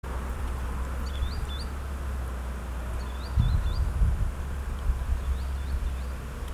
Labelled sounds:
Green Sandpiper (Tringa ochropus)
- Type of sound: call
- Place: Casoli, Provincia di Chieti, Abruzzo, Italy
- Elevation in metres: 90
- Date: 2017-06-24 12:00
- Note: in a lake